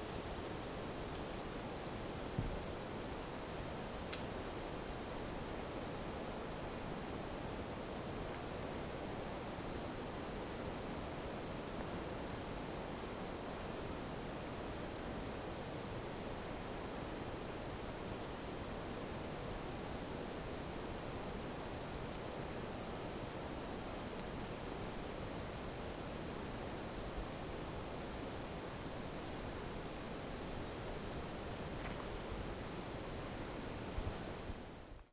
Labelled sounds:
Red-flanked Bluetail (Tarsiger cyanurus)